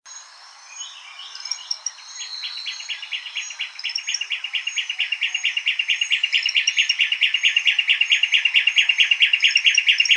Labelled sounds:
Bangwa Forest Warbler (Bradypterus bangwaensis)
- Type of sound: song
- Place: Obudu Cattle Ranch, Cross River., Nigeria
- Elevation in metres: 1600
- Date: 2015-04-11 07:30